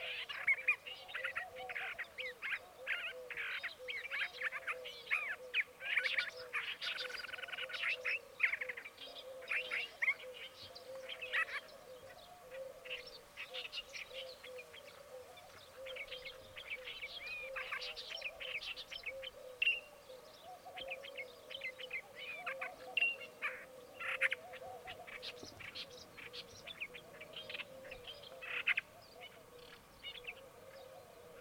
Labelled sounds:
Basra Reed Warbler (Acrocephalus griseldis)
- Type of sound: song